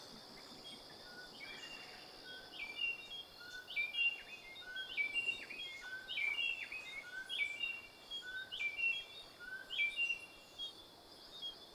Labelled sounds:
Stripe-breasted Wren (Cantorchilus thoracicus)
- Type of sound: song
- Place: Alajuela Province, Costa Rica
- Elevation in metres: 1000
- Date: 2018-11-27 14:00